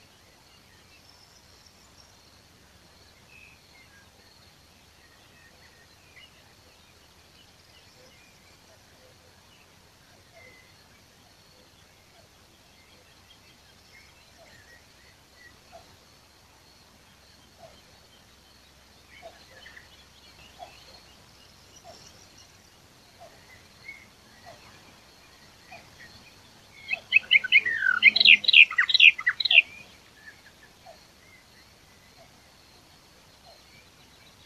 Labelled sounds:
Eastern Orphean Warbler (Curruca crassirostris)
- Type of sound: song